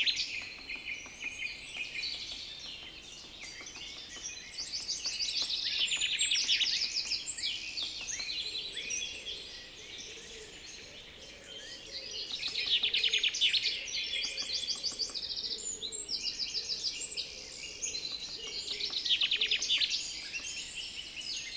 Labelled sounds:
Great Spotted Woodpecker (Dendrocopos major)